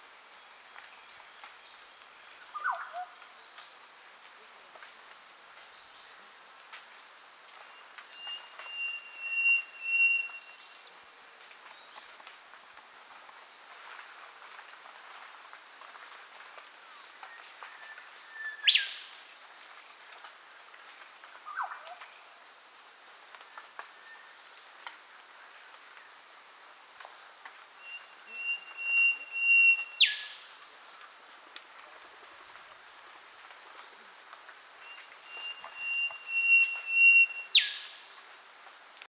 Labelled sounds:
Drab Whistler (Pachycephala griseonota)
- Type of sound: song